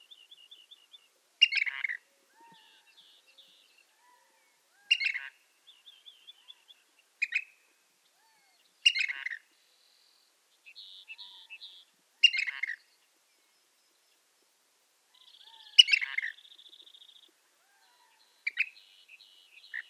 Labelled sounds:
Ash-throated Flycatcher (Myiarchus cinerascens)